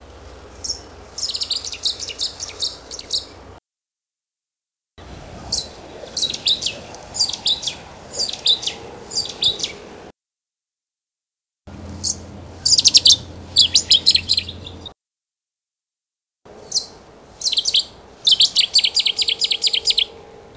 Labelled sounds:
Cetti's Warbler (Cettia cetti)
- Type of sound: song
- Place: Padule di Scarlino, Grosseto, Italy
- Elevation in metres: 0
- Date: 2007-03-26 07:30